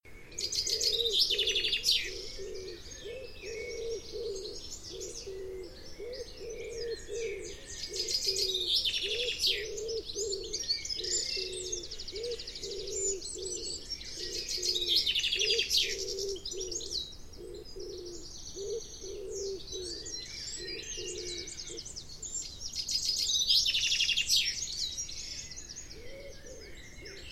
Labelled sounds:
Common Wood Pigeon (Columba palumbus)
- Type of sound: call
- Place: Strickland's Glen, North Down, Northern Ireland, United Kingdom
- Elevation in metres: 10
- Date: 2014-06-16 05:30
- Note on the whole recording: Two Woodpigeons taking turns to call - a typical scenario. I do not have an explanation that favours neighbours calling to each other (either of the same or opposite sex) or territorial rights being broadcast or perhaps a pair hailing each other. Sociability may be closest to the truth. One reference tends to support this contention. In A STUDY OF BIRD SONG (second enlarged edition, 1973) by Edward A Armstrong, the following comment appears in Addenda 1 (page257): 'When shooting woodpigeons, French wildfowlers imitate their cooing to reassure perched birds (R.G.Busnel and J.Giban; Colloque 1958).' Hence, my best guess is that any Woodpigeons in an area like to keep within earshot of each other. For example, a walk along linear woodland - such as a lakeshore - will encounter a corridor of Woodpigeon sound. As in this recording, rules of etiquette apply. Just like debaters, each waits for the other to finish before 'returning fire'. There is a standard pattern in Woodpigeon voice. The opening stanza (almost) invariably consists of four notes. All subsequent stanzas contain five notes. A full burst usually has the four-note opening followed by 2, 3 or 4 repetitions of the five-noted stanza. At the end of the broadcast a final solo note signifies a kind of aural full stop. The full stop is optional and is sometimes not produced. The two birds in this recording are pretty standard. However, the first caller is unusual in that as many as 6 five-noted stanzas are uttered. Perhaps the responses from the second bird encouraged the first to produce more five-noted stanzas than usual? The first bird begins with four notes, then delivers a series of 6 five-noted stanzas and 'signs off' with a full stop just after 0:21. At 0:26 the second bird commences. Again, its first stanza contains four notes, followed by 3 five-noted stanzas. Finally, just after 0:36, it produces a full stop. Less than a second later - just after 0:37 - the original bird sets off on a repeat of its first performance. Note how the mood of delivery can vary over each five-noted stanza. For example, some stanzas are more energetic whereas others sound lazy or sleepy. Background species include song bursts from (in chronological order) Chaffinch (such as at 0:00 and 0:22), Blackbird, Goldfinch and Wren. Rate the quality of this recording (A is best, E worst): • A • B • C • D • E